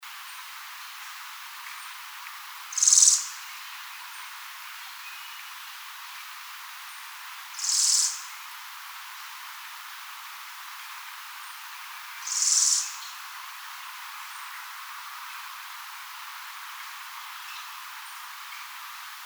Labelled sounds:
Crescent-chested Warbler (Oreothlypis superciliosa)
- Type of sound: song
- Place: Distrito Central, Departamento de Francisco Morazán, Honduras
- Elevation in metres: 1900
- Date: 2020-03-15 07:30
- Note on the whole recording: Grabado con Olympus LS P4 sin micrófono externo en el sendero Granadillas. estaba en la parte alta del dosel a unos 15 metros